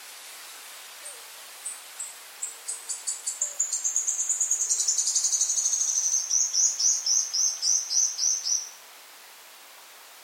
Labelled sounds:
Olive Spinetail (Cranioleuca obsoleta)
- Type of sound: call, song
- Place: Santa Maria do Oeste, Paraná, Brazil
- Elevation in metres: 1000
- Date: 2022-05-22 09:30